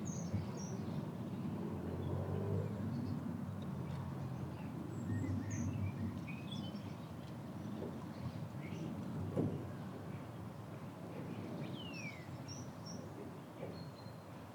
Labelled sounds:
Short-toed Treecreeper (Certhia brachydactyla)